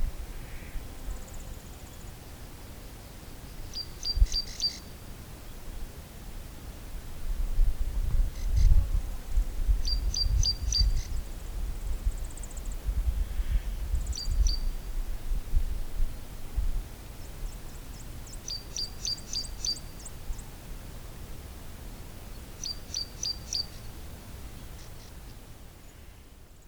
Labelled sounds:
Karoo Prinia (Prinia maculosa)